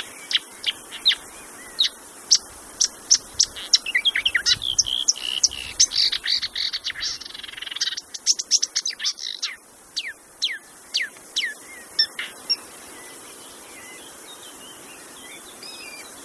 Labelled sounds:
Marsh Warbler (Acrocephalus palustris)
- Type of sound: song